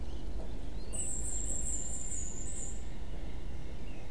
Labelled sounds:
Green-backed Firecrown (Sephanoides sephaniodes)
- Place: Estancilla, Valdivia, Chile
- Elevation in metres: 10
- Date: 2024-01-22 09:00